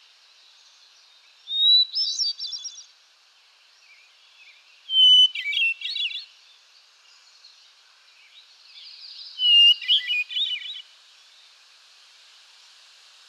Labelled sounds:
Hermit Thrush (Catharus guttatus)
- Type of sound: song